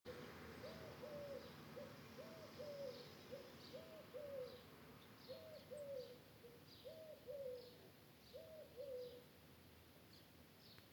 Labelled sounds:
Eurasian Collared Dove (Streptopelia decaocto)
- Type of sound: song
- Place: Caccuri, Provincia di Crotone, Calabria, Italy
- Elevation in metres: 700
- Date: 2023-05-12 18:56